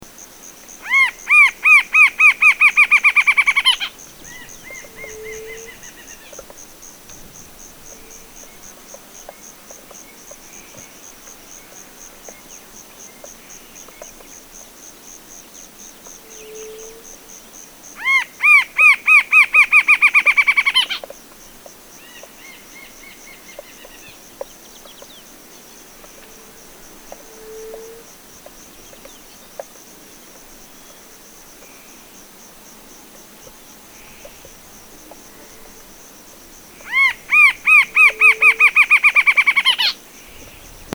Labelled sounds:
Rufous-winged Antshrike (Thamnophilus torquatus)
- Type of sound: canto
- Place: Jalapão Eco Lodge, Sao Felix do Tocantins-TO, Tocantins, Brazil
- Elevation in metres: 270
- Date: 2016-03-03 07:30
- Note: remarks:Macho adulto; perch-height:0.5m; distance to observer:4m; habitat:Cerrado; recorder:Sony PCM-M10; microphone:Sennheiser ME-066; volume setting:6.; weather:Nublado